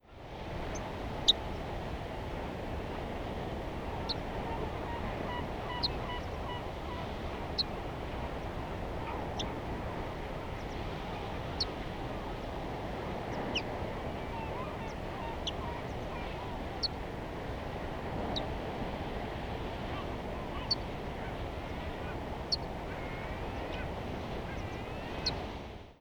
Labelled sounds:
Ortolan Bunting (Emberiza hortulana)
- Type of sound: call
- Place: Iles du Frioul, Marseille, Bouches-du-Rhône, Provence-Alpes-Côte d'Azur, France
- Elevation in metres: 40
- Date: 2020-10-06 09:35